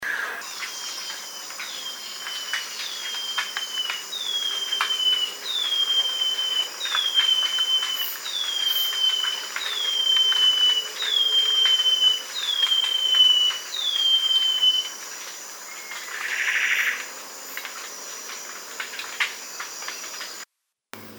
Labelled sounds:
Brown-headed Greenlet (Hylophilus brunneiceps)
- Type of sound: song
- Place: São Gabriel da Cachoeira, Amazonas, Brazil
- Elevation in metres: 70
- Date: 2004-08-06 07:32
- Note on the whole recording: Left bank of Rio Negro - campinarana - two cuts, natural and after playback